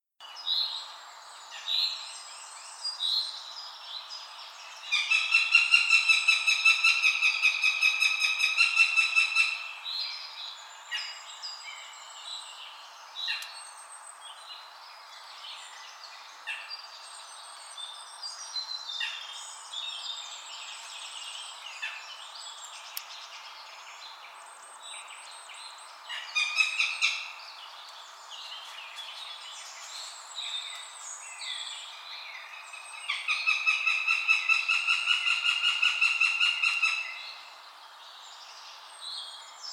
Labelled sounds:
Northern Goshawk (Accipiter gentilis)
- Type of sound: call
- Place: Hesse (near Frankfurt am Main), Darmstadt, Hessen, Germany
- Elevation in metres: 140
- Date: 2017-05-20 12:00
- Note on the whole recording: high pass filter, Aufnahme am Horst, Futterübergabe, Teile ausgeschnitten